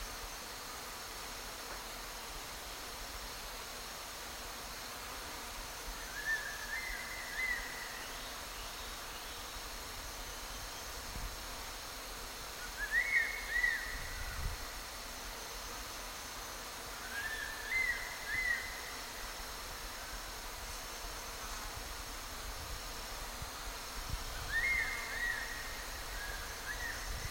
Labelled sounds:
Crested Serpent Eagle (Spilornis cheela)
- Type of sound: song